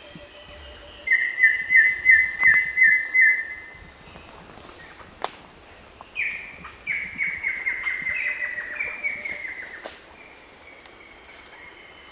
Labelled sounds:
Goeldi's Antbird (Percnostola goeldii)
- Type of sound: song